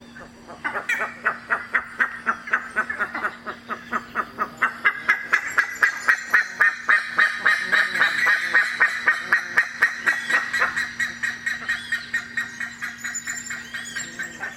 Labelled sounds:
Buff-necked Ibis (Theristicus caudatus)
- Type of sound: call, song
- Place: Modulos de Apure, Venezuela
- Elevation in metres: 90
- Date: 2010-04-20 00:00